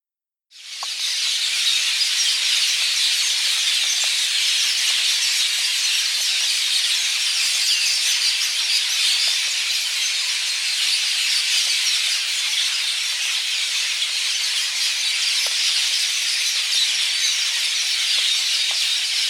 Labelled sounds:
Metallic Starling (Aplonis metallica)
- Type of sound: call
- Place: Boano Island, Seram, Indonesia
- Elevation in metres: 50
- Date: 2019-01-11 09:00
- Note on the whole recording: High pass filter and amplified